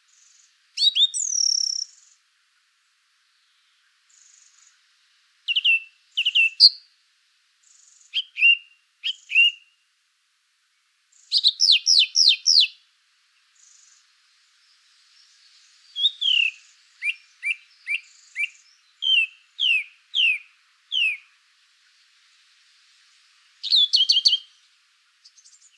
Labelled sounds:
Song Thrush (Turdus philomelos)
- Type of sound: song